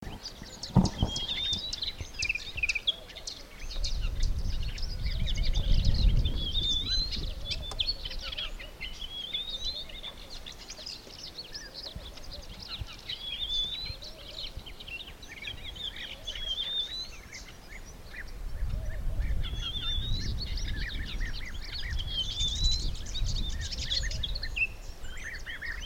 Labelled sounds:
Black-faced Waxbill (Brunhilda erythronotos)
- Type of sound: call
- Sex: male, uncertain
- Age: adult
- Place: koppiesvlei, Perdeberg area, Free State, South Africa
- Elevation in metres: 1200
- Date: 2021-03-22 06:30